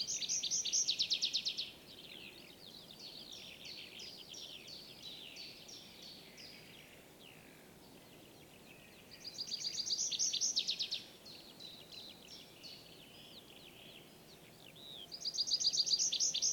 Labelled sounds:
Tree Pipit (Anthus trivialis)
- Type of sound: song